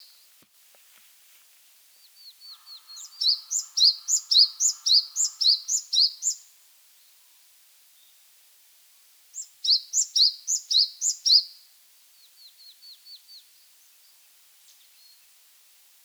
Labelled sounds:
Japanese Tit (Parus minor)
- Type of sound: song
- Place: Suburbs of Sapporo, Hokkaido, Japan
- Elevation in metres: 60
- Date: 2024-03-05 06:07